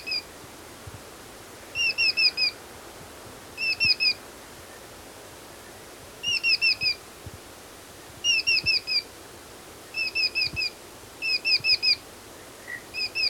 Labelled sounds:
Paramillo Tapaculo (Scytalopus canus)
- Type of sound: call